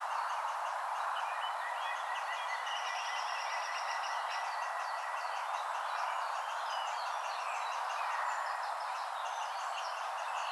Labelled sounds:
Lesser Spotted Woodpecker (Dryobates minor)
- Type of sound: begging call of chicks
- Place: Augsburg, Stadtwald, near Lech km: 49, 6, Germany
- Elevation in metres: 500
- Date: 2014-06-18 07:30